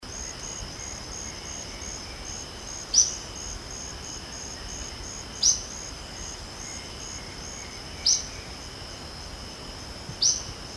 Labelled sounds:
Olive-faced Flatbill (Tolmomyias viridiceps)
- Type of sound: call
- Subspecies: viridiceps
- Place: Zamora-Chinchipe: 'Cabañas Yankuam' 2 km S Las Orchideas, Nangaritza Valley, Ecuador
- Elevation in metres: 890
- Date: 2007-04-11 08:40